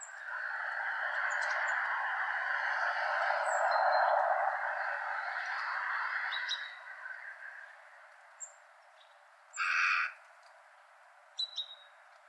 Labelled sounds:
Carrion Crow (Corvus corone)
- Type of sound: call